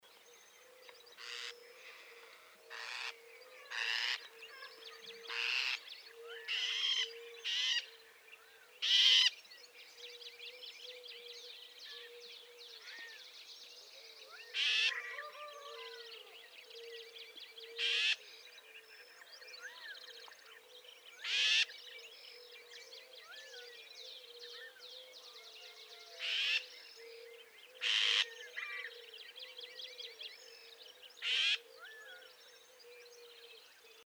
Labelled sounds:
Loggerhead Shrike (Lanius ludovicianus)
- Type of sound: call
- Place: State Line Road, Hidalgo County, New Mexico, United States
- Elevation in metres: 1200
- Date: 2015-05-27 05:12
- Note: in flight at start, then perched on a tall mesquite; not noted at the time, but there were several well-fledged juveniles around, and this sounds like one